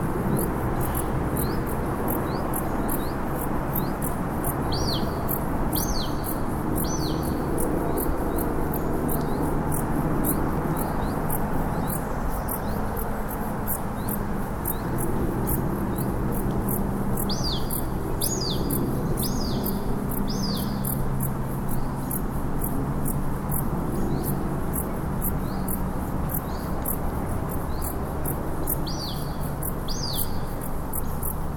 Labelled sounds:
Western Marsh Harrier (Circus aeruginosus)
- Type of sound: begging call
- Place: Scheldevallei, Semmerzake, Oost-Vlaanderen, Belgium
- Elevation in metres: 10
- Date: 2018-08-12 19:00